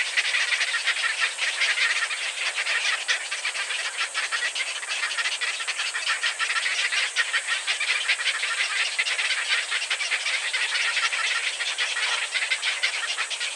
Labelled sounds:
Black-headed Heron (Ardea melanocephala)